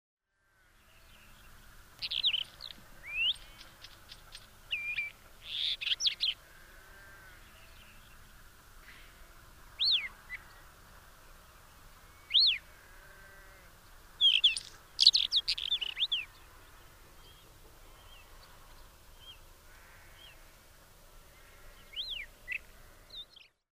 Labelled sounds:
Isabelline Wheatear (Oenanthe isabellina)
- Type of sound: song
- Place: Kanshengel, Kazakhstan
- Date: 2023-05-24 16:00